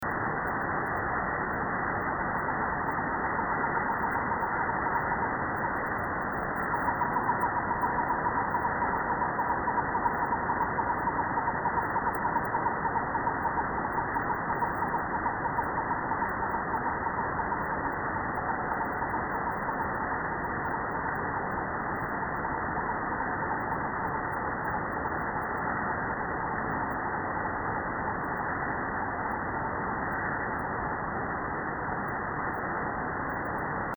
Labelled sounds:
Great Blue Turaco (Corythaeola cristata)
- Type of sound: call
- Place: Kakamega National Park, Kakamega, Kenya
- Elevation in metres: 1600
- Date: 2015-02-05 23:00
- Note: Heard in the dark, middle of the night